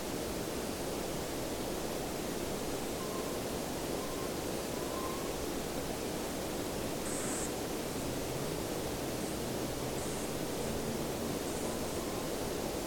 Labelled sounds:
Northern Saw-whet Owl (Aegolius acadicus)
- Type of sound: begging call, call
- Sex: male, uncertain
- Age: adult, nestling
- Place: Cedar Spring, San Gabriel Mountains, Los Angeles County, California, United States
- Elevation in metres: 2100
- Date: 2020-07-15 20:21
- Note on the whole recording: Whines and toots by an adult male near an occupied nest and begging sounds from nestlings in the nest. Recorded automatically by a Wildlife Acoustics Song Meter Mini; no people were present during the recording. The recorder was attached to a tree about 12 meters below the nest. Edits: trimmed, DC offset removed, and normalized to -3 dB